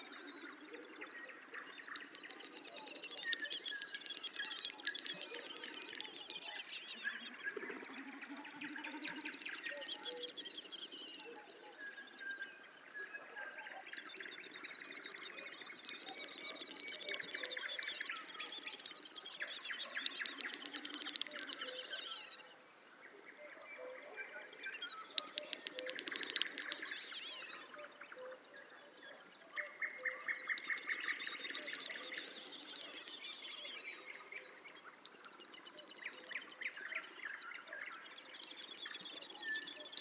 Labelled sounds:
Great Snipe (Gallinago media)
- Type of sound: song